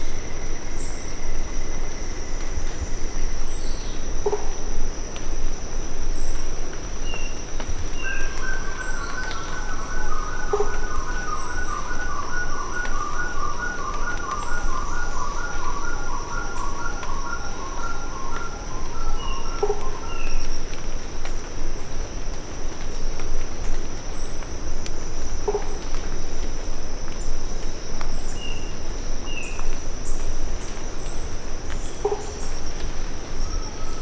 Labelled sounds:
Rufous-fronted Wood Quail (Odontophorus erythrops)
- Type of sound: duet, song
- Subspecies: parambae
- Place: San Miguel de los Bancos (near Escalera), Cantón San Miguel de Los Bancos, Pichincha, Ecuador
- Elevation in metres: 750
- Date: 2023-02-07 07:30